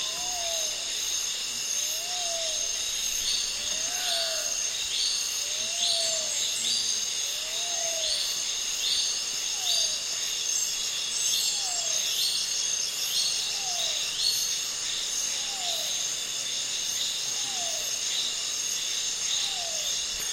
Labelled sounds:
Blue-capped Fruit Dove (Ptilinopus monacha)
- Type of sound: call
- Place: Weda, Central Halmahera, North Maluku, Indonesia
- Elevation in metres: 200
- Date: 2013-09-15 10:30